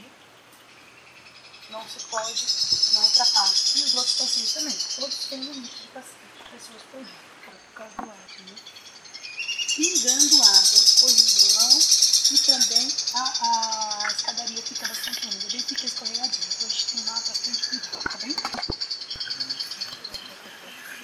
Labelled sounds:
Buff-browed Foliage-gleaner (Syndactyla rufosuperciliata)
- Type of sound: song
- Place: Bonito, Mato Grosso do Sul State, Brazil
- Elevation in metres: 500
- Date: 2019-03-02 10:31